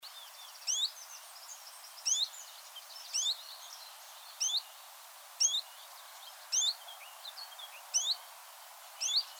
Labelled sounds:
Common Chiffchaff (Phylloscopus collybita)
- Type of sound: call
- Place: Engelermeer, Den Bosch, Netherlands
- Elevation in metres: 0
- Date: 2009-05-09 11:00